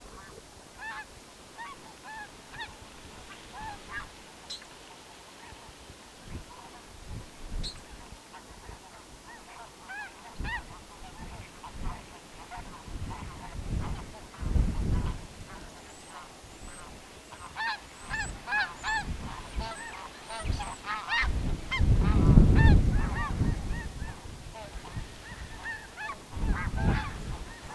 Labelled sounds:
Snow Goose (Anser caerulescens)
- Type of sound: call
- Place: Lake Frances, Pondera County, Montana, United States
- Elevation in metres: 1200
- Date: 2017-03-25 17:39
- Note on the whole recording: Recording amplified. High pass filter 6db. Flocks flying overhead